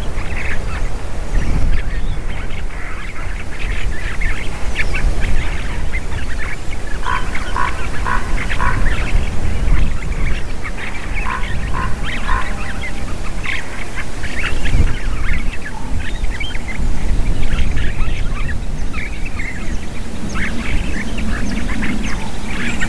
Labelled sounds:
Fieldfare (Turdus pilaris)
- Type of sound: song